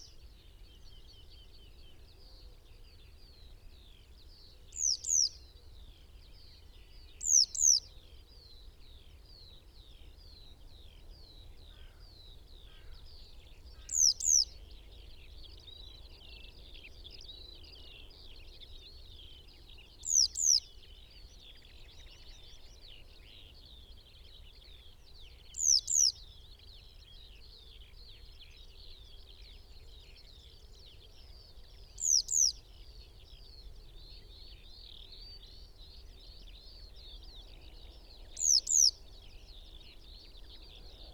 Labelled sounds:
Western Yellow Wagtail (Motacilla flava)